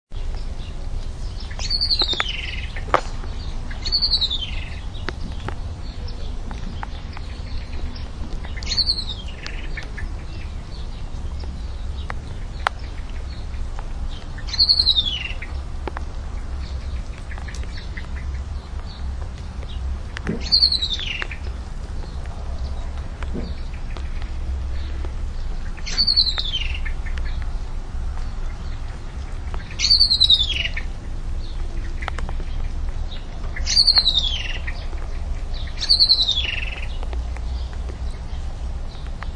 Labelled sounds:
Common Blackbird (Turdus merula)
- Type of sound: song
- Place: Touffreville-la-Corbeline, Seine-Maritime, Upper Normandy, France
- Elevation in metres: 130
- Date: 2014-03-25 17:30
- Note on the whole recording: this was taken from my garden. First time I have heard this one with such a call